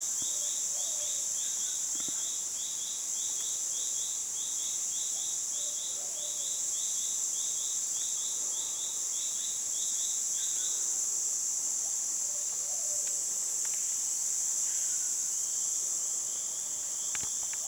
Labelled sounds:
Plumbeous Pigeon (Patagioenas plumbea)
- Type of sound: song
- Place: San José de Payamino, Loreto, Orellana, Ecuador
- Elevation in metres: 300
- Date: 2019-02-20 11:00
- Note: Secondary Forest